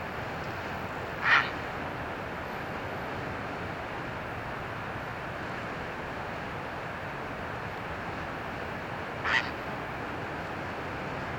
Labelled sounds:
Grey Heron (Ardea cinerea)
- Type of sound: nocturnal flight call
- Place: Cost ar Reun, Ouessant, Finistère, Bretagne, France
- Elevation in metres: 20
- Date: 2019-09-22 02:00